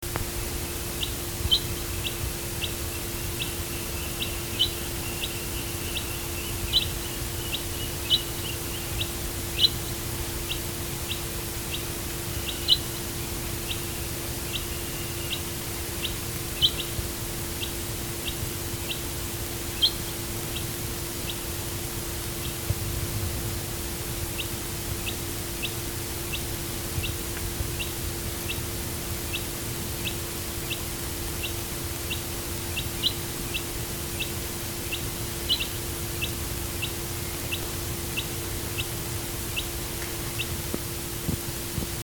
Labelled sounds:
Choco Tyrannulet (Zimmerius albigularis)
- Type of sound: song
- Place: La Perla, 2km S La Concordia, Pichincha, Ecuador
- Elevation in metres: 400
- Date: 2000-09-16 11:30
- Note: pair singing